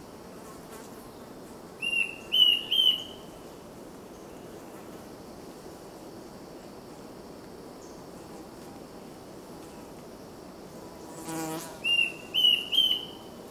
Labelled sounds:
Cundinamarca Antpitta (Grallaria kaestneri)
- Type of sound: song